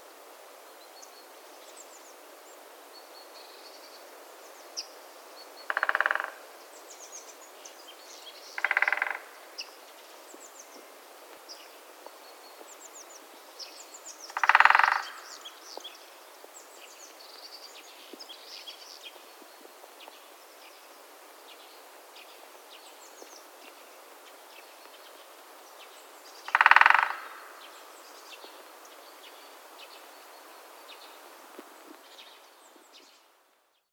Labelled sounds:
Great Spotted Woodpecker (Dendrocopos major)
- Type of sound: drumming